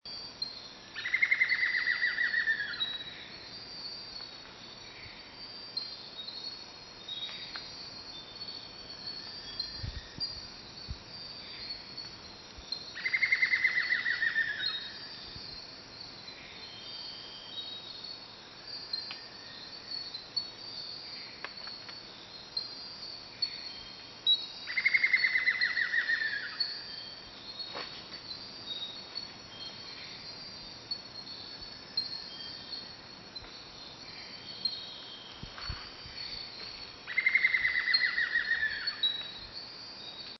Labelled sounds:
Amazonian Barred Woodcreeper (Dendrocolaptes certhia)
- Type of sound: song
- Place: Melgaço, Pará, Brazil
- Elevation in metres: 70
- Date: 2009-07-28 06:00